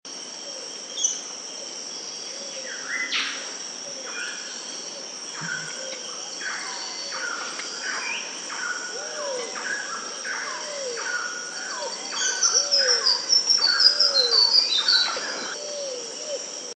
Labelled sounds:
Arafura Fantail (Rhipidura dryas)
- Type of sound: call, song
- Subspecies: hamadryas
- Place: Tanimbar Islands: Site 1 Yamdena, Maluku, Indonesia
- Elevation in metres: 60
- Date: 2013-10-30 17:00
- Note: One high-pitched call at the beginning of the cut, song at the end